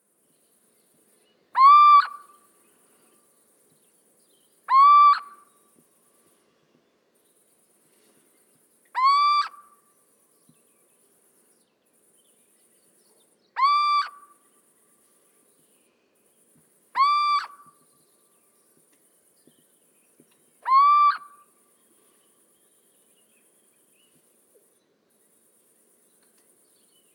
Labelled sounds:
Little Owl (Athene noctua)
- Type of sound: song
- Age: adult
- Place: Chassey, Côte-d'Or, Bourgogne-Franche-Comté, France
- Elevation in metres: 320
- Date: 2022-06-16 20:00